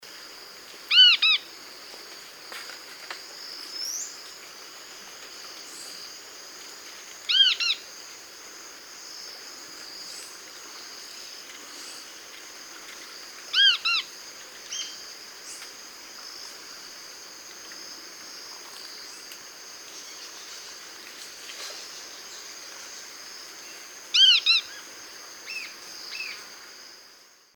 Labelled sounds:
Amazonian Streaked Antwren (Myrmotherula multostriata)
- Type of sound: Call
- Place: Serra dos Carajás. Rio Itacaiúnas, Brazil
- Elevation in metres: 170
- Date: 2005-10-28 14:23
- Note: Open secondary growth near river. Natural call by female